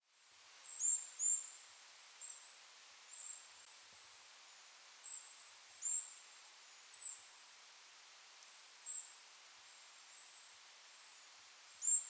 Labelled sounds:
Goldcrest (Regulus regulus)
- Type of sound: call
- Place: Padakõrve, Peipsiääre Parish, Tartu maakond, Estonia
- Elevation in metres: 80
- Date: 2020-08-02 05:00